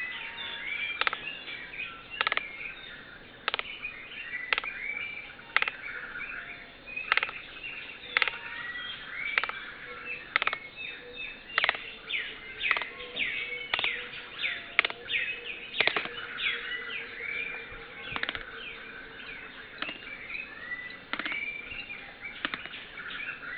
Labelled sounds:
Tanzanian Illadopsis (Illadopsis distans)